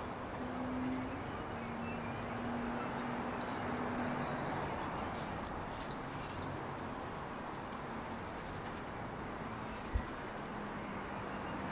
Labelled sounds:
Common Swift (Apus apus)